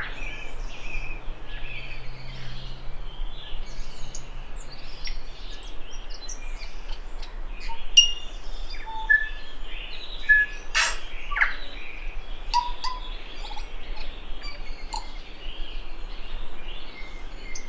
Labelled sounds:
Tui (Prosthemadera novaeseelandiae)
- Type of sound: song